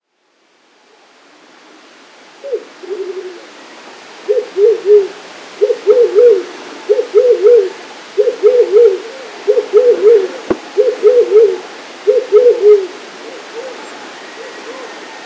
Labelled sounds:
Mourning Collared Dove (Streptopelia decipiens)
- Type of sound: song
- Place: Bolola, Cacheu, Guinea-Bissau
- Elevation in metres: 10
- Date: 2020-01-21 06:42